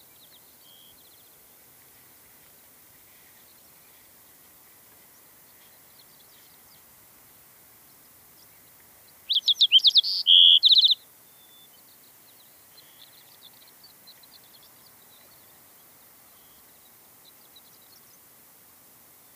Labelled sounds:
White-crowned Sparrow (Zonotrichia leucophrys)